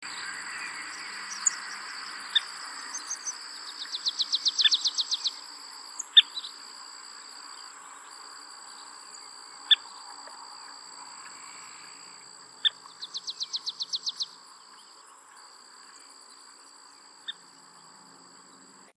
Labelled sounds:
Scissor-tailed Flycatcher (Tyrannus forficatus)
- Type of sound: call
- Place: Edgefield Co., SC, United States
- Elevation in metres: 200
- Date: 2006-07-27